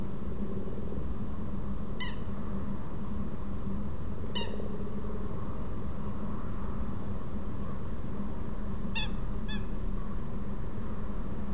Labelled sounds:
Eurasian Coot (Fulica atra)
- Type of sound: flight call, nocturnal flight call
- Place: Great Britain (near Hunmanby), North Yorkshire, England, United Kingdom
- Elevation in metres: 60
- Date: 2022-03-10 19:44